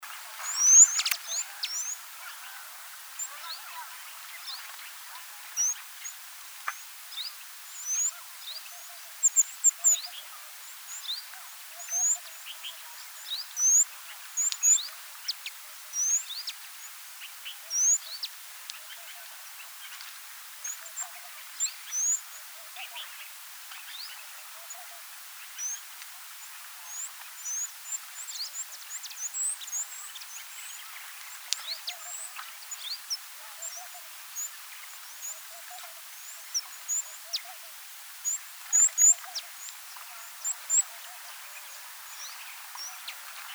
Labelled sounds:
Small Minivet (Pericrocotus cinnamomeus)
- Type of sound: call
- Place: North of Siyana, Rajasthan, India
- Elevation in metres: 280
- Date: 2015-01-15 17:30